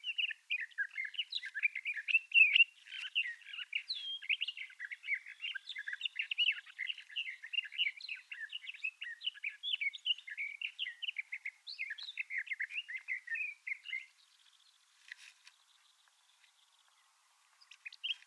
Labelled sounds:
Sage Thrasher (Oreoscoptes montanus)
- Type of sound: song